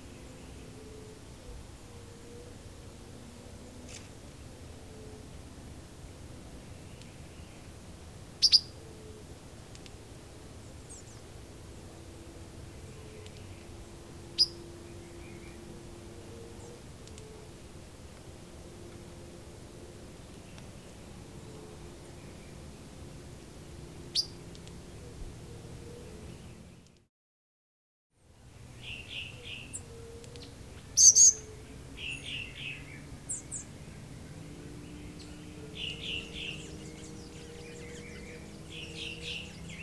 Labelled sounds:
Violaceous Euphonia (Euphonia violacea)
- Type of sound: song